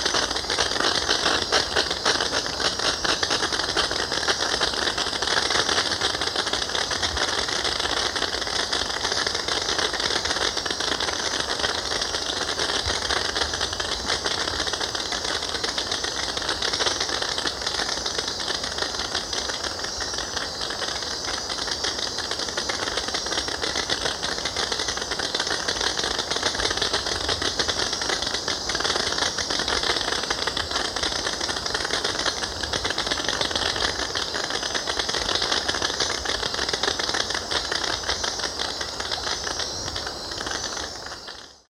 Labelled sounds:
Oilbird (Steatornis caripensis)
- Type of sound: calls